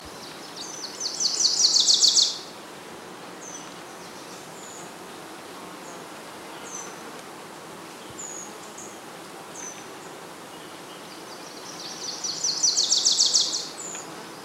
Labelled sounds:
Slate-throated Whitestart (Myioborus miniatus)
- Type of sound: song
- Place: Floripondio road, Volcan de Nieve, Jalisco, Mexico
- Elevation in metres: 2400
- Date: 2002-03-25 11:30
- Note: ID certainty 100%. (Archiv. tape 141 side B track 26 seq. B)